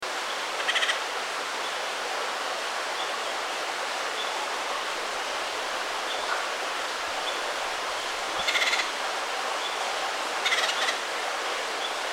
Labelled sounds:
Acorn Woodpecker (Melanerpes formicivorus)
- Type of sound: call, song
- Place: Mt Pinos, Ventura County, California, United States
- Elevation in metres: 2700
- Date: 2015-05-06 10:00